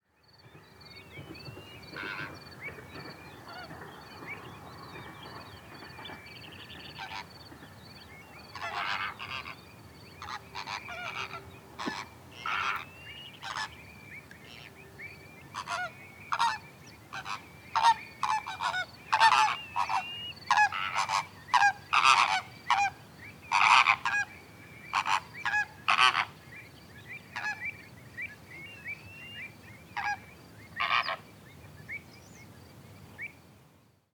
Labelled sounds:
Greater Flamingo (Phoenicopterus roseus)
- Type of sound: flight call
- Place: Salinas da Ribeira do Almargem, Tavira, Faro, Portugal
- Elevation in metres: 0
- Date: 2022-03-26 18:36